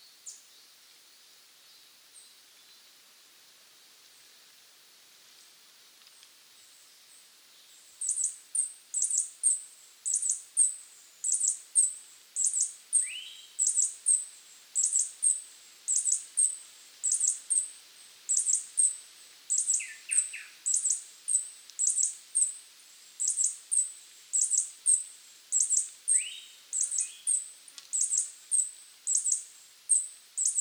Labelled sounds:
Great-billed Hermit (Phaethornis malaris)